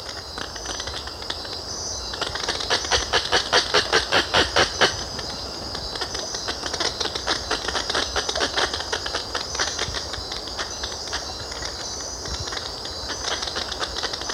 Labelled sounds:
Oilbird (Steatornis caripensis)
- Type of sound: calls